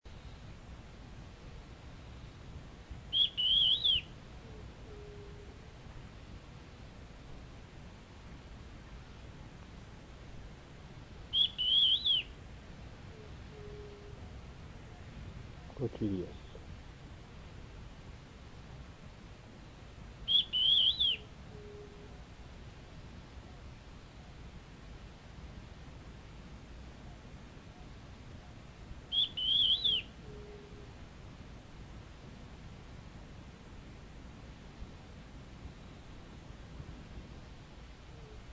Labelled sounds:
Stripe-backed Antbird (Myrmorchilus strigilatus)
- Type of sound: song
- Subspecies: suspicax
- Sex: female, male
- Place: Laguna Capitan, Cuenca Upper Yacare Sur, Dpto Presidente Hayes, Paraguay
- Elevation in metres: 120
- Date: 2002-01-26 08:00
- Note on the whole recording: Identified by voice. Bird calling from spiny bromeliads in Chaco woodland